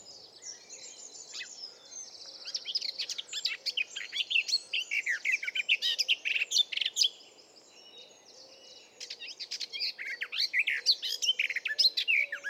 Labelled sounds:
Garden Warbler (Sylvia borin)
- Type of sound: song